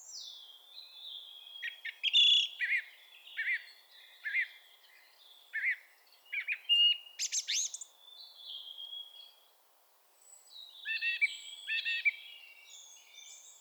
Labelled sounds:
Song Thrush (Turdus philomelos)
- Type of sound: song